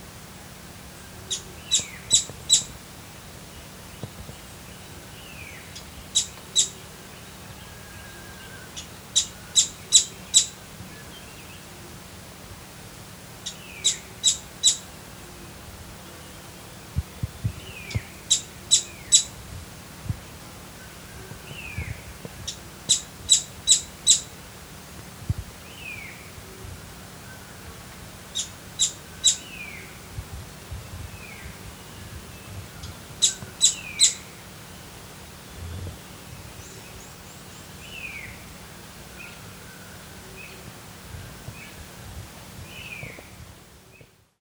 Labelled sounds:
Streak-capped Treehunter (Thripadectes virgaticeps)
- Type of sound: song